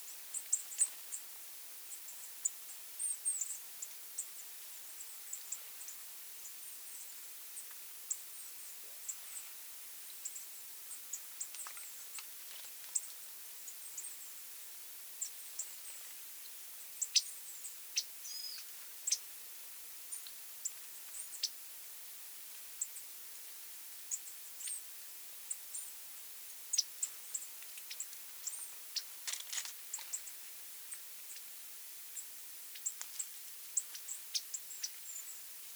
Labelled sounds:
Yellow-scarfed Tanager (Iridosornis reinhardti)
- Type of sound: call